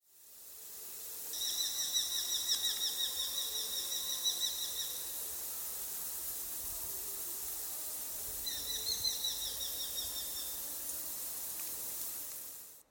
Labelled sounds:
Common Kestrel (Falco tinnunculus)
- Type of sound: flight call
- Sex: male
- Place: Margem do Rio Minho, Vila Nova de Cerveira, Viana do Castelo, Portugal
- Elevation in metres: 0
- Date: 2020-08-22 17:46